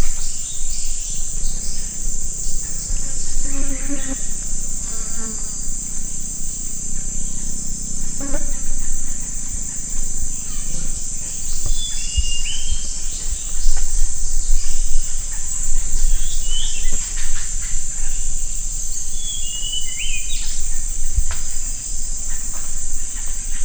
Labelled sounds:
Sulawesi Blue Flycatcher (Cyornis omissus)